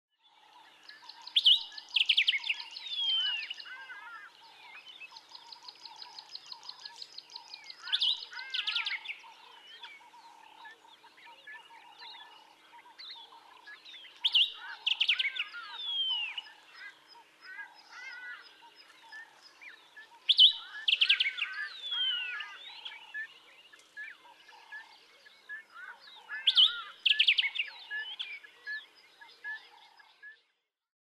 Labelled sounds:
Sombre Greenbul (Andropadus importunus)
- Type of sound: song
- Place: South of Swellendam, Western Cape, South Africa
- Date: 2017-09-27 07:30